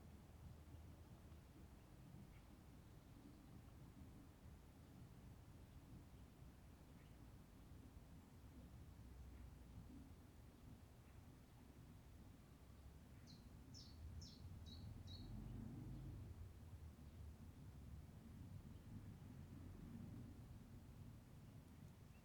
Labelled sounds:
Common Chiffchaff (Phylloscopus collybita)